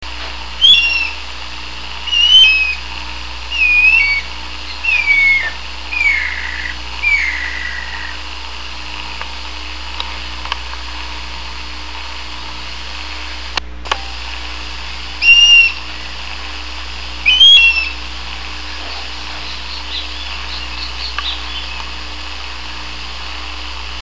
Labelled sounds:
Guira Cuckoo (Guira guira)
- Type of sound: alarm call
- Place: Praia do Gamela, Sirinhaém, Pernambuco, Brazil
- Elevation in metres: 0
- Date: 2005-02-09 10:00